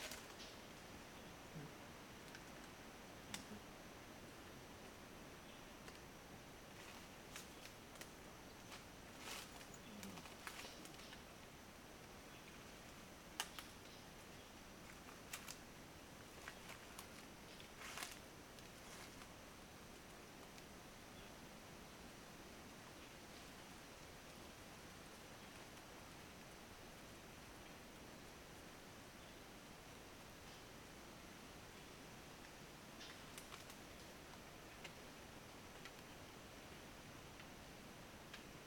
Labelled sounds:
Vanikoro Monarch (Mayrornis schistaceus)
- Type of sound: call